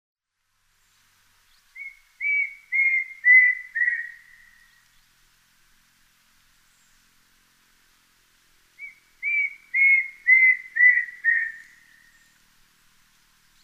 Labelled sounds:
Ocellated Quail (Cyrtonyx ocellatus)
- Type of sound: call
- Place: Vega del Volcan, San Marcos, Guatemala
- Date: 2024-02-14 17:00
- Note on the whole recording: Spontaneous female call in late afternoon